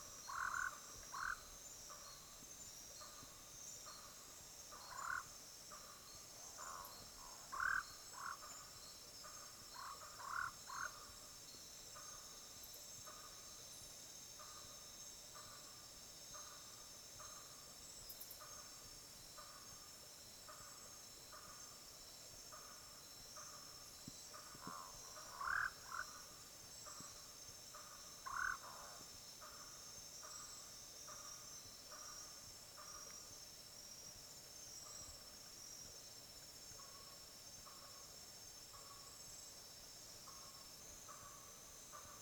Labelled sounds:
Blackish Nightjar (Nyctipolus nigrescens)
- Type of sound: call
- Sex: male
- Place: Km12, Piste de la Crique Dardanelles, Mana, French Guiana
- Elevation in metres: 80
- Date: 2012-12-26 22:40
- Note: Distance to mic. 8m. Typical calls at ‘lek’ of 4-6 birds (all appeared to be males) given from ground. All individuals sat 1-5m apart. Full moonlight two days prior to full moon. Birds in track next to very small quarry (where we were camped!) in old growth lowland forest with history of selective logging